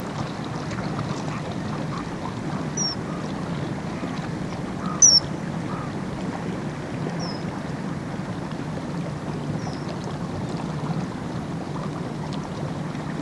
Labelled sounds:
Common Kingfisher (Alcedo atthis)
- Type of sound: flight call
- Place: Ireland (near Ballyvoge), Cork, County Cork, Ireland
- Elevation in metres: 50
- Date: 2021-09-23 07:00